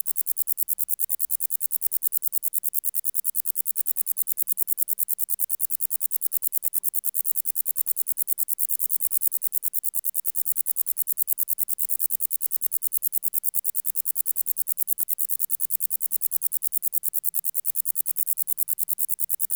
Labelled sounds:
Croatian Meadow Bush-cricket (Bicolorana kraussi)
- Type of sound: calling song